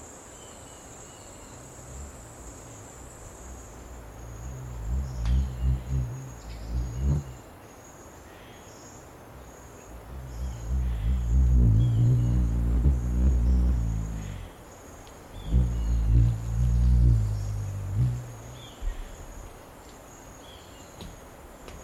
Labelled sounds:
Spot-backed Antbird (Hylophylax naevius)